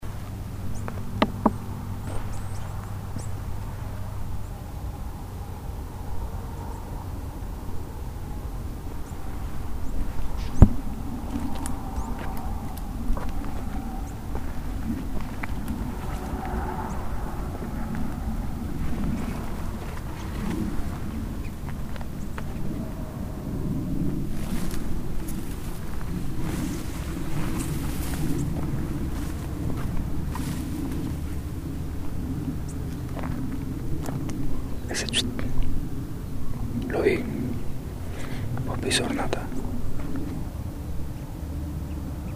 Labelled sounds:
Cinnamon Warbling Finch (Poospiza ornata)
- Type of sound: call
- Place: Aeropuerto de la ciudad de La Rioja, prov. La Rioja, Argentina
- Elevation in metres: 200
- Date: 2012-04-24